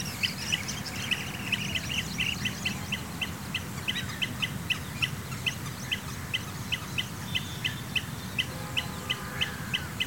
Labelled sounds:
Blue-tailed Bee-eater (Merops philippinus)